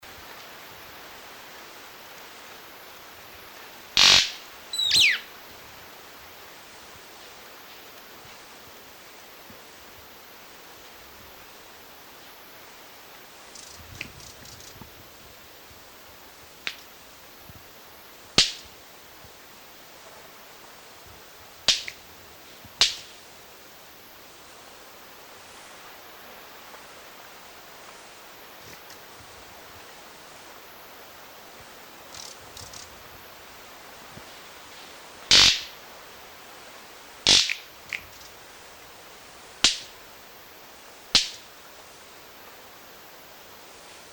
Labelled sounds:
White-collared Manakin (Manacus candei)
- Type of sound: song
- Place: Rio Bravo Research Area, Orange Walk Dist., Belize
- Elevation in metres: 100
- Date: 1994-02-23
- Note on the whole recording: Sounds from male at staging area. The rapid snaps and longer buzz were as the bird bounced between two vertical twigs and a bare patch of ground in the middle. Note the quiet musical rattles of the primaries as the bird flies between perches. Also, note the 'ptttt PEE-EWW' song involving both a wing buzz and vocalization. One of my all time favorite personal recordings